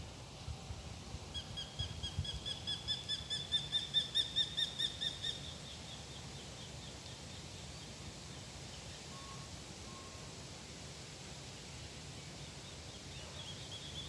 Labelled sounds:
Brown Goshawk (Accipiter fasciatus)
- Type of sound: call
- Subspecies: didimus
- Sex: female
- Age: adult, juvenile
- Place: Charles Darwin University, Darwin Municipality, Northern Territory, Australia
- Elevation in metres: 10
- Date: 2021-09-30 16:02
- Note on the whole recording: calls from female and both offspring; the adult calls are louder and lower pitched and have a wider range of frequencies (with formants at roughly 2, 4, 6, 8, and 10 kHz), the immature calls and simpler with a single formant at 4 kHz (the closer immature is louder, the softer calls are from the other immature higher up in the tree); female call abruptly shut off (at 0:215) in response to a loud noise (door slamming)